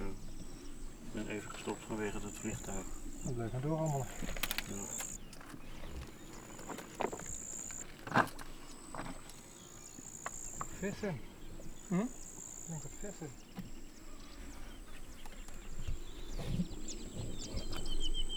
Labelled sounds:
Pteronemobius heydenii
- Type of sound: calling song